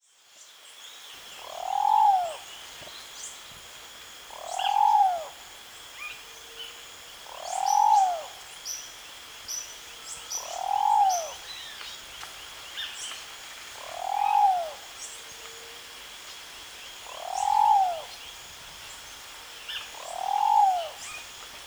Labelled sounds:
Ruddy Pigeon (Patagioenas subvinacea)
- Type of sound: song
- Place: Careiro, Amazonas, Brazil
- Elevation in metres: 20
- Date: 2019-03-27 14:10